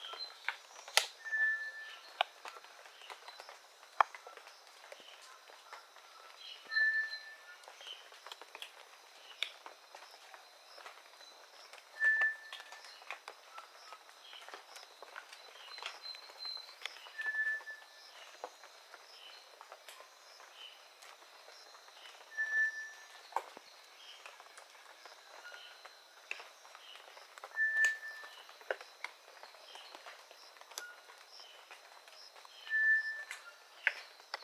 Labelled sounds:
Cinereous Tinamou (Crypturellus cinereus)
- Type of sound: song
- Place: San Jose de Payamino (near San José de Payamino), Cantón de Loreto, Orellana, Ecuador
- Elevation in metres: 300
- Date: 2023-09-01 06:00